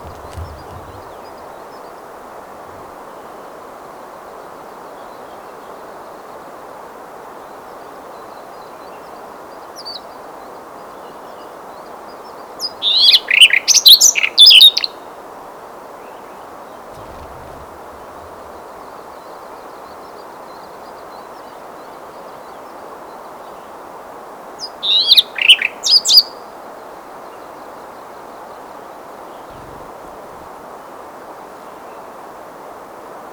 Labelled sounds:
Siberian Rubythroat (Calliope calliope)
- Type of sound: song